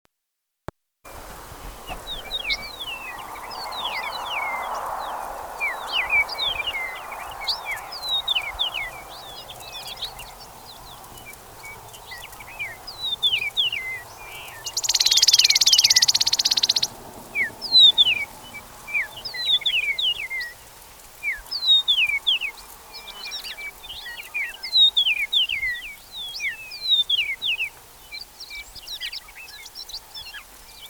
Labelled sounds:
Eastern Meadowlark (Sturnella magna)
- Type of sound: song
- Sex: male
- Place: Buenos Aires NWR HQ, Pima County, Arizona, United States
- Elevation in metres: 1100
- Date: 2019-10-06 06:00
- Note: This is open grassland with sparsely vegetated mesquite trees. Bird was 100 meters off the main road. I recorded from my car as a blind. High pass filter run for the recording